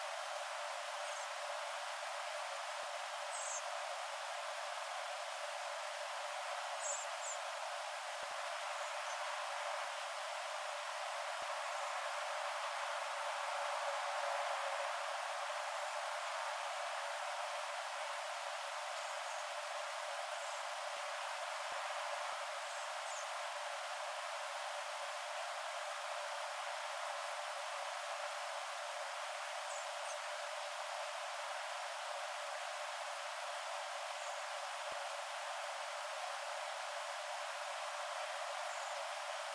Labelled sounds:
Common Blackbird (Turdus merula)
- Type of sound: nocturnal flight call
- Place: Genova, Città Metropolitana di Genova, Liguria, Italy
- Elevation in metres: 10
- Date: 2020-10-30 00:18
- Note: Original audio is longer, I have just cut some parts to reduce the length. Approximatively 10 birds were migrating